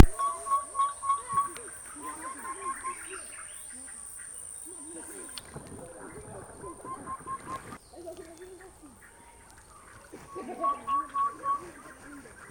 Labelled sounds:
White-spotted Flufftail (Sarothrura pulchra)
- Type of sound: song
- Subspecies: pulchra
- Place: Aboabo, Kakum National Park, Ghana
- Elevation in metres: 100
- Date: 2021-11-05 11:00